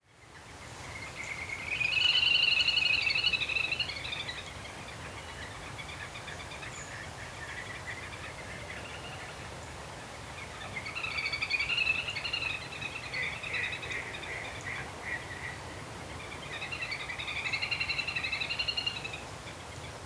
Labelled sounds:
Little Grebe (Tachybaptus ruficollis)
- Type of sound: song
- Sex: male
- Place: Reserva Natural Local do Paul de Tornada (near Caldas da Rainha), Caldas da Rainha, Leiria District, Portugal
- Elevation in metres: 10
- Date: 2020-01-04 11:00